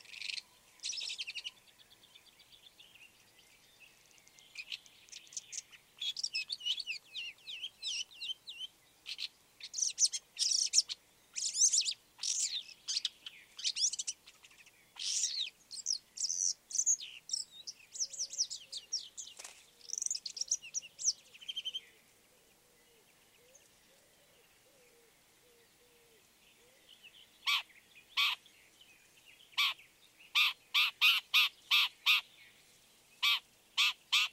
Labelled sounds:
Red-backed Shrike (Lanius collurio)